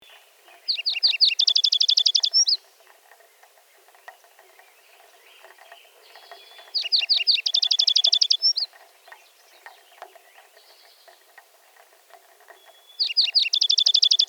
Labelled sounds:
Yellow-eyed Junco (Junco phaeonotus)
- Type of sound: song
- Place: Barfoot Junction, Cochise Co., Arizona, United States
- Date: 2009-05-20 05:50
- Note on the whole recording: quite a bit of noise from rain on the mic